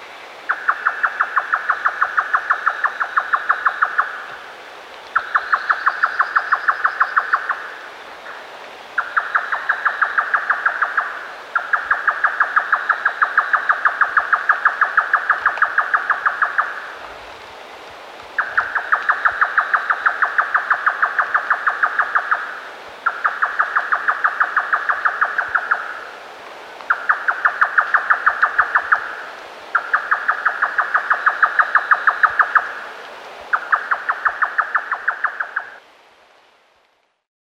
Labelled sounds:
Grey Nightjar (Caprimulgus jotaka)
- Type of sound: song